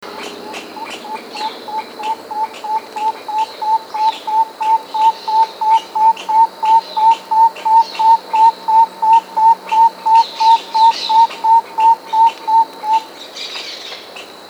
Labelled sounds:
Spotted Bamboowren (Psilorhamphus guttatus)
- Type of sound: song
- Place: Ubatuba, SP. Fazenda Angelim, Brazil
- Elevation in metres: 24
- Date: 2009-07-21